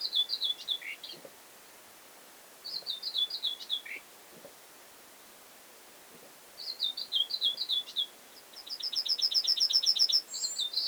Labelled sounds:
Common Whitethroat (Curruca communis)
- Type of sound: song